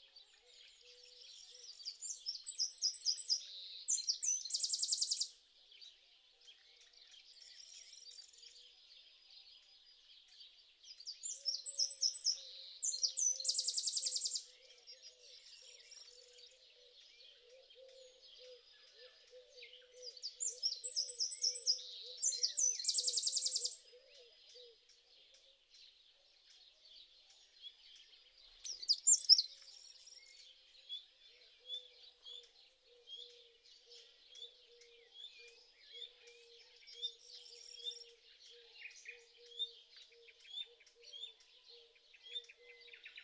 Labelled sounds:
Common Blackbird (Turdus merula)